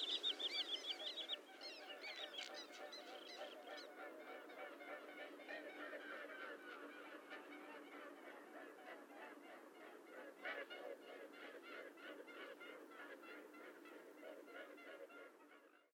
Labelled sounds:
Mute Swan (Cygnus olor)
- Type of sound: flight call